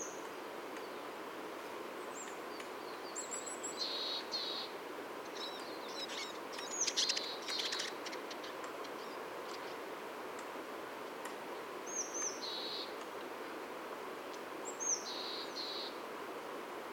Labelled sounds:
Grey-headed Chickadee (Poecile cinctus)
- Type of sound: call
- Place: Hällögern; Västerbotten, Sweden
- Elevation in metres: 0
- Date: 2023-09-22 09:30
- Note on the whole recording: Bird migrating overhead at first, landed to feed and called!